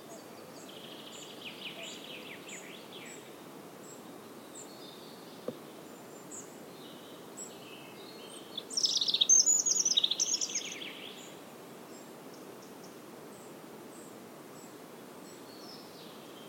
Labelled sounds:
European Robin (Erithacus rubecula)
- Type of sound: song